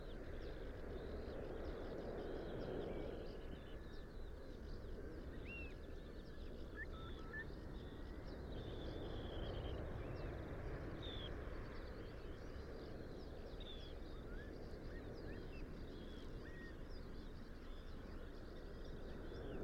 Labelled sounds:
Dunlin (Calidris alpina)
- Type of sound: nocturnal flight call, song
- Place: Tacumshin Lake (East End), County Wexford, Ireland
- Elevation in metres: 0
- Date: 2022-04-29 2:00